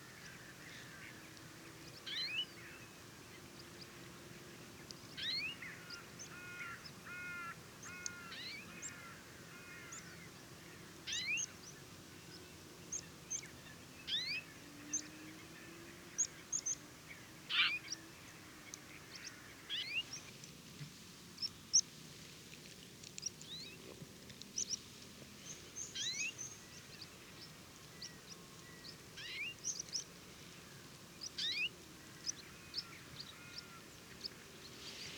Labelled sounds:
European Greenfinch (Chloris chloris)